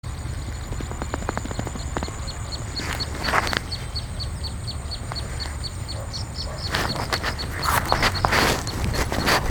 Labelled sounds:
Plain Prinia (Prinia inornata)
- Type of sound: call
- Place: Ninh Phước, Ninh Thuận, Vietnam
- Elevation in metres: 30
- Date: 2016-01-09 09:30